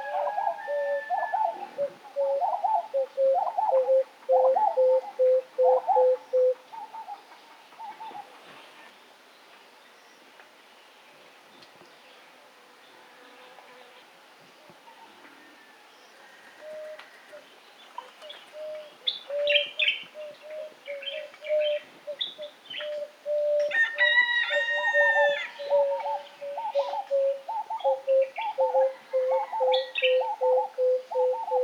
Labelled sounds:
Blue-spotted Wood Dove (Turtur afer)
- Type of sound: song